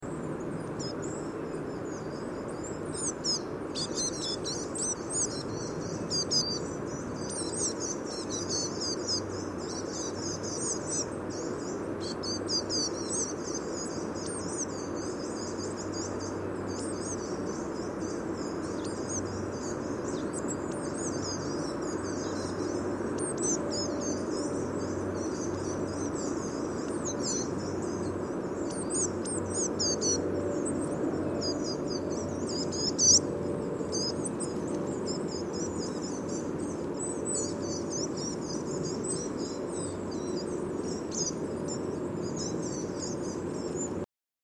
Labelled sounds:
Coal Tit (Periparus ater)
- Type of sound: call
- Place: Saint-Martin-d'Uriage, Isère, Auvergne-Rhône-Alpes, France
- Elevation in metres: 1100
- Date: 2018-12-30 08:30